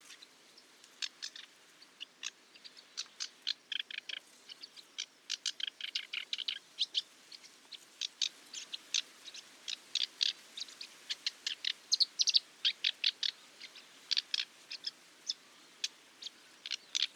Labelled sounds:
Black-browed Reed Warbler (Acrocephalus bistrigiceps)
- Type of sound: subsong
- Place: Mai Po Nature Reserve, New Territories, Hong Kong, China
- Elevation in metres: 5
- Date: 2008-04-17 08:30
- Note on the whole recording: Young Phragmites. Normalised, 12dB HP 600Hz